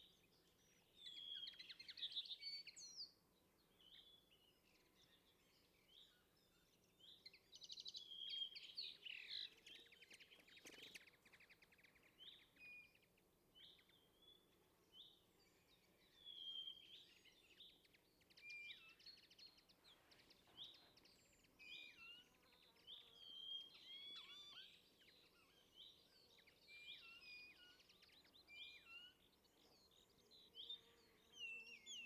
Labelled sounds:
Common Linnet (Linaria cannabina)
- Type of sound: song